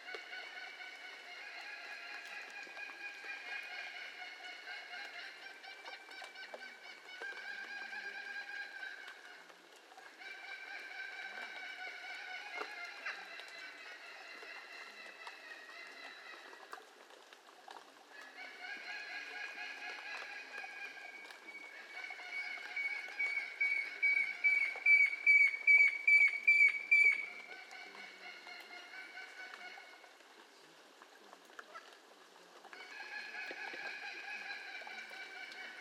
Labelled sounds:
Thick-billed Parrot (Rhynchopsitta pachyrhyncha)
- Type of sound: call